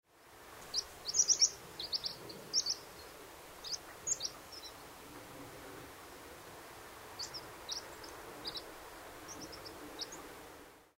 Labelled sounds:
Meadow Pipit (Anthus pratensis)
- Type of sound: flight call
- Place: Zeereep k34, Meijendel, Wassenaar, ZH, Netherlands
- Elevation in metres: 15
- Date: 2011-10-11 08:35
- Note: Migrating birds. Filtered and amplified. [52.130, 4.309]